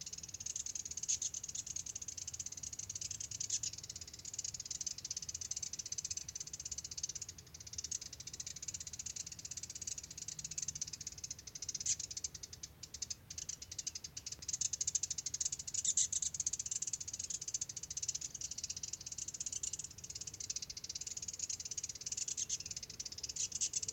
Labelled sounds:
Sardinian Warbler (Curruca melanocephala)
- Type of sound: alarm call